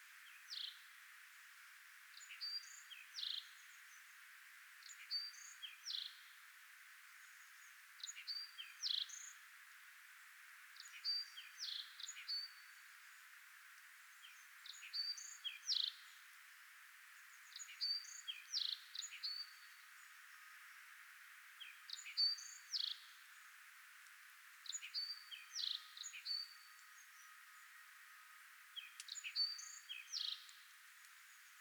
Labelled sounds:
Black-faced Bunting (Emberiza spodocephala)
- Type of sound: song